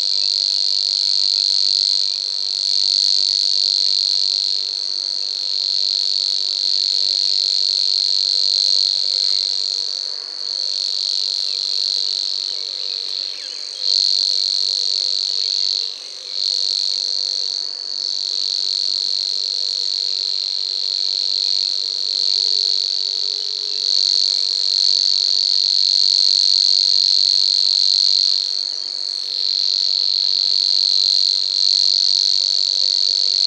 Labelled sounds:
Savi's Warbler (Locustella luscinioides)